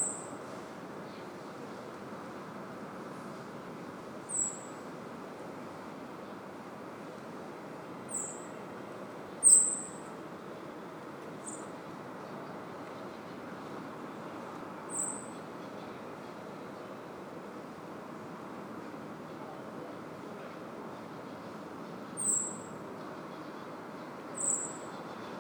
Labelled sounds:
Pale Thrush (Turdus pallidus)
- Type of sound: call